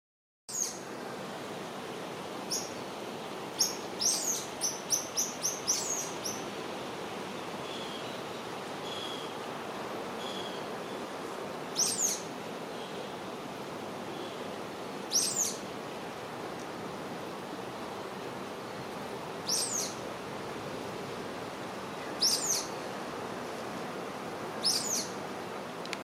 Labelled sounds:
Sulphur-bellied Flycatcher (Myiodynastes luteiventris)
- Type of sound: call
- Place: Yelapa, Cabo Corrientes, Jalisco, Mexico
- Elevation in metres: 20
- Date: 2021-04-17 08:00